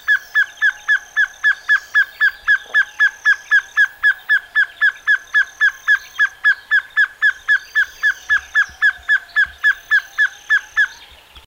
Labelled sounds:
Madagascar Flufftail (Sarothrura insularis)
- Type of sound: song